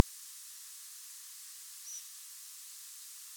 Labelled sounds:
Tree Pipit (Anthus trivialis)
- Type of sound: flight call
- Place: Maarn, Utrechtse Heuvelrug, Utrecht, Netherlands
- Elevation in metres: 10
- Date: 2018-09-13 05:00